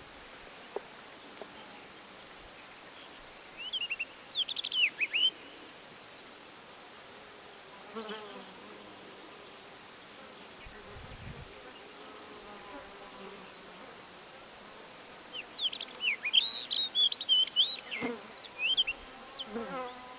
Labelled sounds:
Common Rock Thrush (Monticola saxatilis)
- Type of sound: song